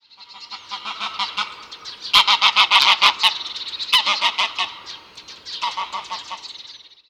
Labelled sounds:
Greylag Goose (Anser anser)
- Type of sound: call
- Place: Nävekvarn, Nyköping Municipality, Södermanlands län, Sweden
- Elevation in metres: 40
- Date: 2023-05-07 04:50